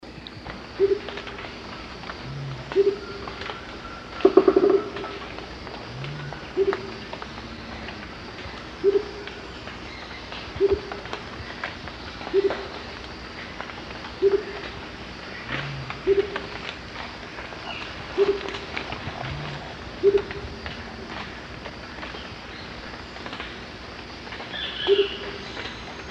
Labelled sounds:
Rufous Motmot (Baryphthengus martii)
- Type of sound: song
- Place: Reserva Biológica do Jarú, Ji-Paraná, Rondônia, Brazil
- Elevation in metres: 250
- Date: 2006-09-11 07:25
- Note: DCB 548-1